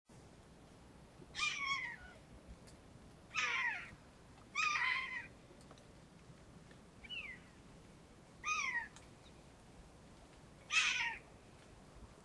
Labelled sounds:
Eurasian Jay (Garrulus glandarius)
- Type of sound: call
- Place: Brandenburg (near Storkow (Mark)), Brandenburg, Germany
- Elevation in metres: 40
- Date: 2017-08-01 05:54